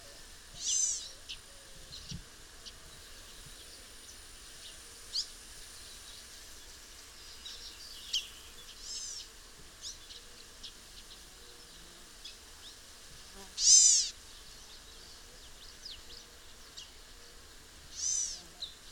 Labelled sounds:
Black-capped Gnatcatcher (Polioptila nigriceps)
- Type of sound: call
- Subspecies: restricta
- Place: Topolobampo, Ahome, Sinaloa, Mexico
- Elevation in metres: 0
- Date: 2019-07-12 09:00